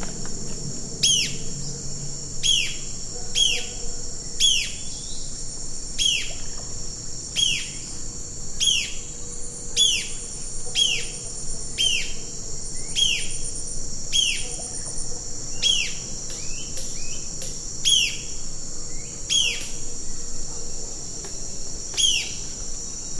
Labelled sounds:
White-eared Jacamar (Galbalcyrhynchus leucotis)
- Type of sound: call